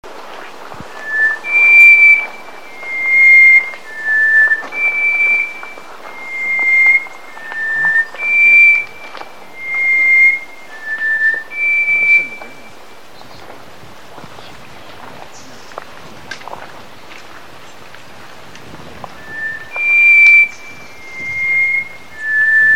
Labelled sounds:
Chestnut-breasted Wren (Cyphorhinus thoracicus)
- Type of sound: song
- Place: Pacific slope below P. N. Munchique, Cauca, Colombia
- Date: 1997-10-10 00:00